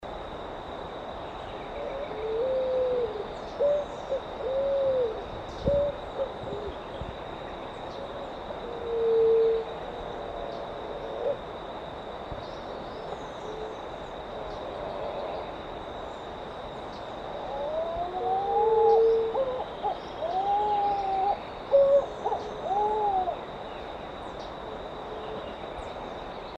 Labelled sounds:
Picazuro Pigeon (Patagioenas picazuro)
- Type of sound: song
- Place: Taquaril - Petrópolis - RJ, Brazil
- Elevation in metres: 1000
- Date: 2009-03-21 06:40
- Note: Pousada Paraíso area. Listen at 2 sec. P. picazuro and at 17 sec. P. cayennensis